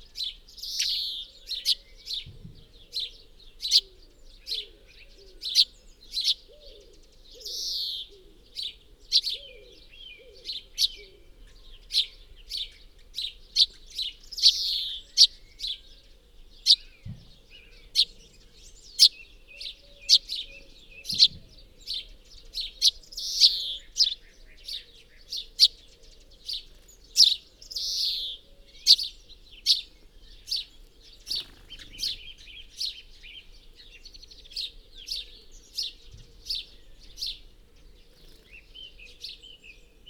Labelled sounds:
Eurasian Tree Sparrow (Passer montanus)